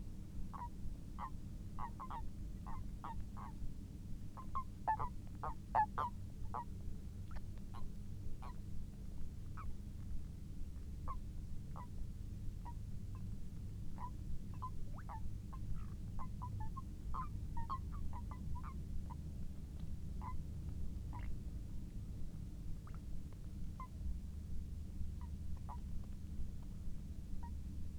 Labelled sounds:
Common Toad (Bufo bufo)
- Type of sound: advertisement call